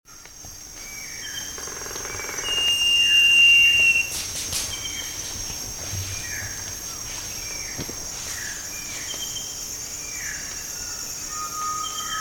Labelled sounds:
Great Jacamar (Jacamerops aureus)
- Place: PNN Chiribiquete, cunaré- Amú, Colombia
- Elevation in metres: 350
- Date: 2001-01-02